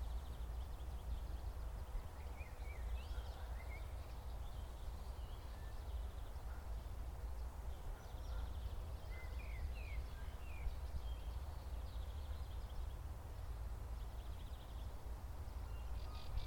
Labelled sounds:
European Greenfinch (Chloris chloris)
- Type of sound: song